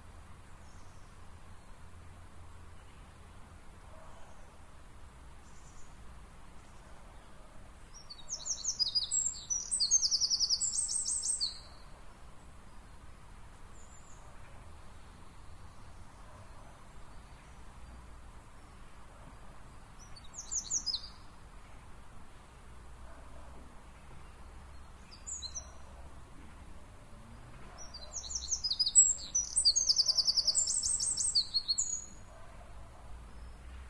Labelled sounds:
Eurasian Wren (Troglodytes troglodytes)
- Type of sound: song